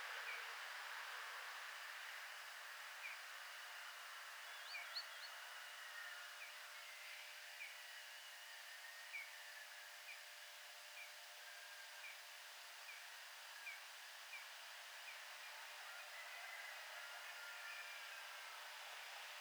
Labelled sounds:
Eurasian Dotterel (Charadrius morinellus)